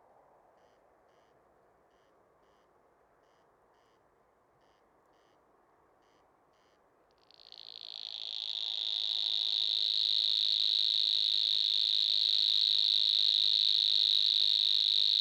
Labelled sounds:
Savi's Warbler (Locustella luscinioides)
- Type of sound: song